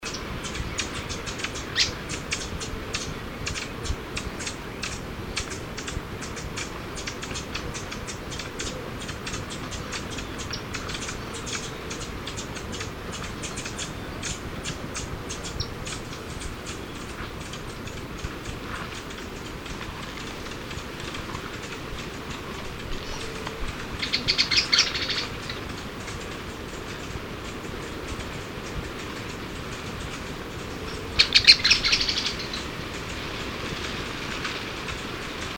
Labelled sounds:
Necklaced Spinetail (Synallaxis stictothorax)
- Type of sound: call, calls
- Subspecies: stictothorax
- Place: Guayas: 13.5 km N Salanguillo, Ecuador
- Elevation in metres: 250
- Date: 1992-07-19 13:00